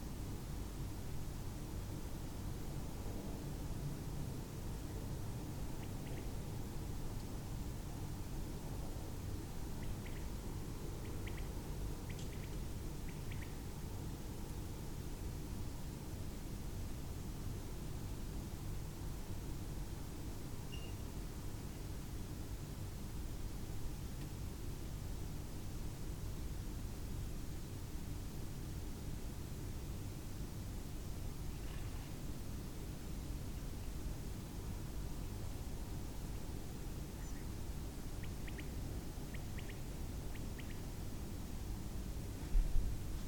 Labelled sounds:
Common Quail (Coturnix coturnix)
- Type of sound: nocturnal flight call